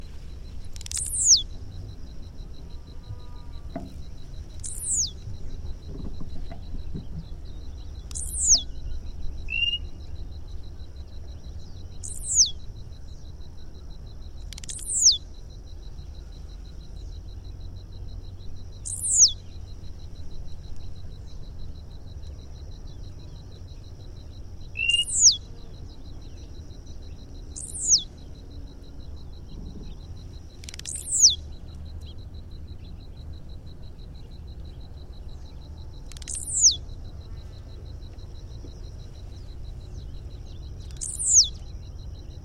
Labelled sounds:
Blue-black Grassquit (Volatinia jacarina)
- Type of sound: song, wing noise during jumps
- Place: CAmino a los limones Tlayecac Morelos, Mexico
- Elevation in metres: 1400
- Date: 2016-07-13 09:30